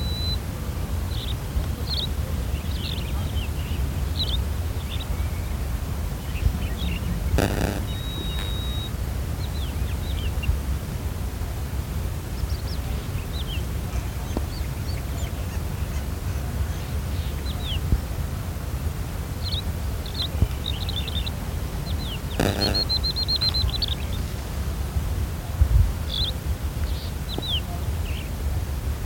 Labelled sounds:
Ashy-crowned Sparrow-Lark (Eremopterix griseus)